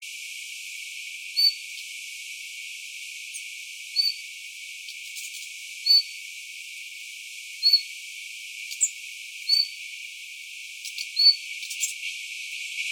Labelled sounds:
Thrush Nightingale (Luscinia luscinia)
- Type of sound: alarm call
- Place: Cheboksary, gorod Cheboksary, Республика Чувашская - Чувашия, Russian Federation
- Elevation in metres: 190
- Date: 2014-06-26 14:30